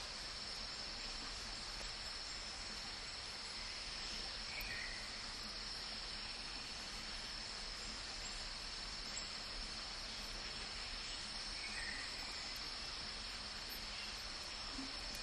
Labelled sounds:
Whiskered Pitta (Erythropitta kochi)
- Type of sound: song